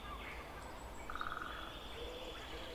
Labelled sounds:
Great Spotted Woodpecker (Dendrocopos major)
- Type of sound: drumming
- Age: adult
- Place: Arrondissement de Quimper (near Saint-Yvi), Finistère, Bretagne, France
- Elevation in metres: 110
- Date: 2022-03-17 08:07